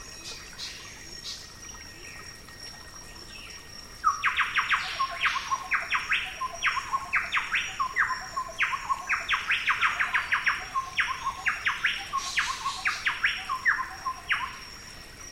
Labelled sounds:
Chowchilla (Orthonyx spaldingii)
- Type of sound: song